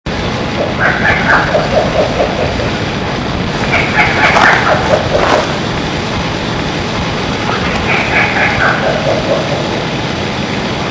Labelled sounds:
Rufous-legged Owl (Strix rufipes)
- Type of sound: song
- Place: Reserva Nacional Altos de Lircay, VII Region., Chile
- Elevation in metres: 1400
- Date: 2003-02-05 00:02